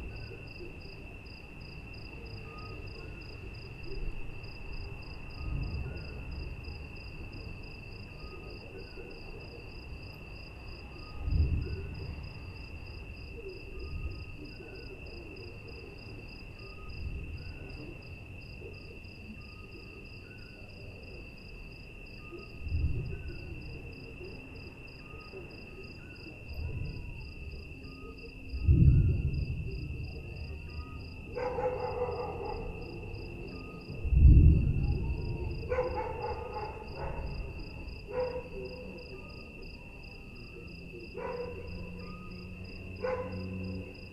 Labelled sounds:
Eurasian Scops Owl (Otus scops)
- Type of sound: song